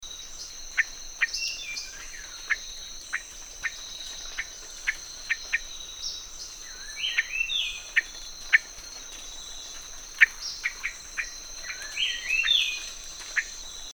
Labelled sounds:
White-breasted Wood Wren (Henicorhina leucosticta)
- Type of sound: call
- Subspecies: inornata
- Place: La Union Road, 6.5 km NW of Alto Tambo, Esmeraldas, Ecuador
- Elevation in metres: 680
- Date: 2011-07-31 06:20
- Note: natural vocalization; calls from one of four birds in the area